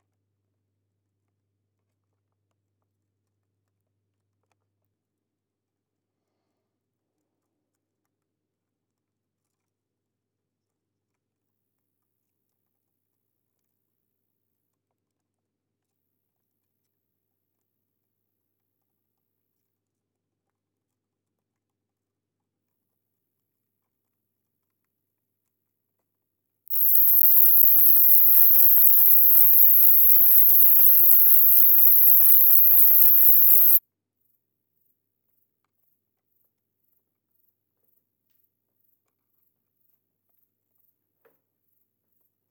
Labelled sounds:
Valentin's Saddle Bush-cricket (Pycnogaster valentini)
- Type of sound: calling song